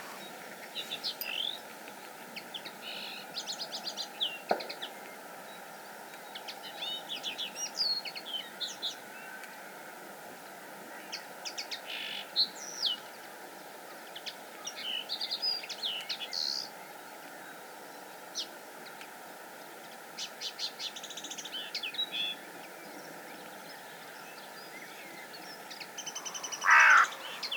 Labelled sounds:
Common Linnet (Linaria cannabina)
- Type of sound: song
- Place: Zwevegem, West-Vlaanderen, Vlaams Gewest, Belgium
- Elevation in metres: 60
- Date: 2015-04-08 10:00